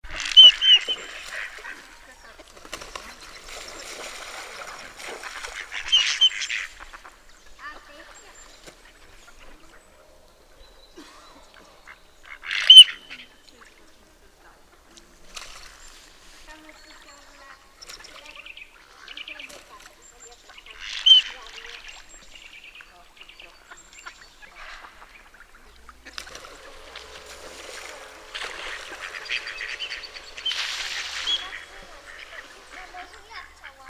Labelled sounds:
Mallard (Anas platyrhynchos)
- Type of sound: song
- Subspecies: platyrhynchos
- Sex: male
- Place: Gmina Piecki (near Krutyń), mrągowski, warmińsko-mazurskie, Poland
- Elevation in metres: 130
- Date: 2016-02-15 14:00
- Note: Party of the 3 males whistling in head up position